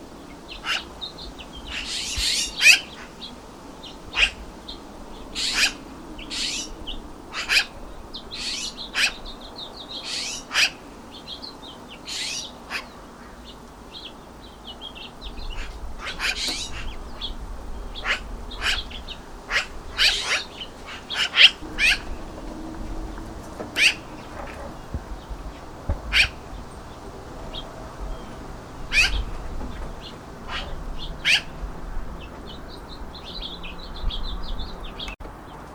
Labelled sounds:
Black-billed Magpie (Pica hudsonia)
- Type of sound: call, flight call
- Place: Lyons, Boulder County, Colorado, United States
- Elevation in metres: 1700
- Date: 2017-09-17 13:33
- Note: Two adults and two recently fledged juvies coming to maple tree in back yard